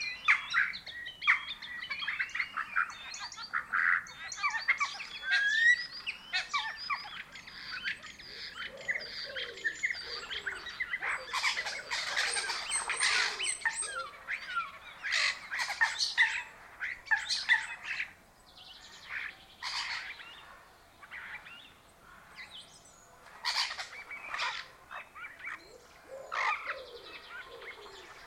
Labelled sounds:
Common Starling (Sturnus vulgaris)
- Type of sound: song